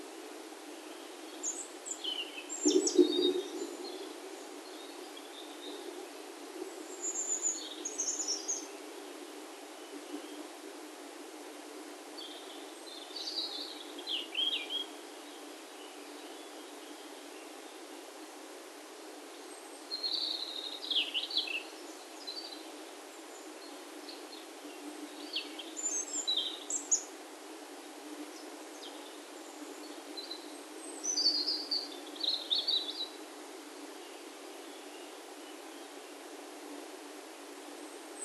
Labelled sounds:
European Robin (Erithacus rubecula)
- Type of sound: song